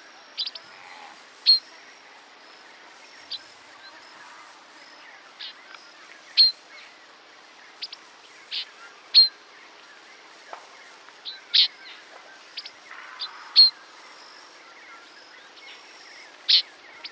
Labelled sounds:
Red-breasted Blackbird (Leistes militaris)